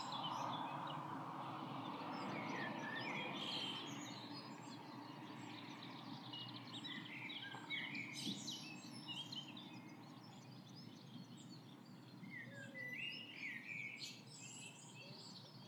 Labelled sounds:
Common Blackbird (Turdus merula)
- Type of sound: song